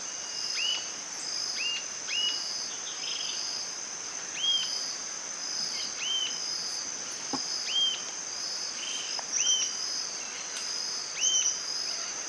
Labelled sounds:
Rufous-tailed Jacamar (Galbula ruficauda)
- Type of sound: call
- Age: adult
- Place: Monte Alegre, Comunidade Tinguizal Kalunga, Goiás, Brazil
- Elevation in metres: 460
- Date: 2023-03-26 7:59
- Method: in the hand